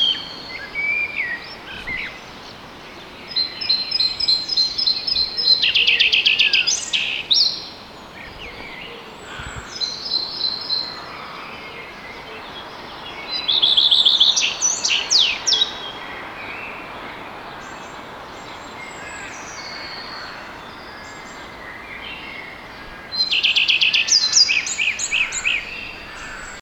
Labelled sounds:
Common Redstart (Phoenicurus phoenicurus)